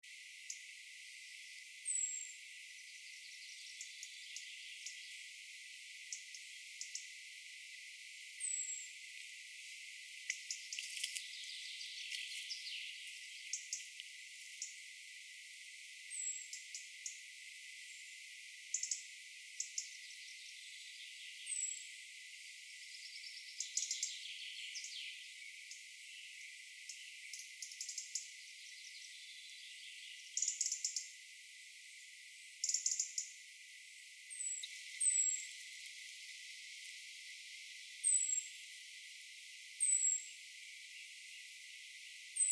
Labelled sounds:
European Robin (Erithacus rubecula)
- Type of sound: alarm call
- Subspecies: tataricus
- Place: Cheboksary, gorod Cheboksary, Chuvashia, Russian Federation
- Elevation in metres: 160
- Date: 2016-06-04 17:00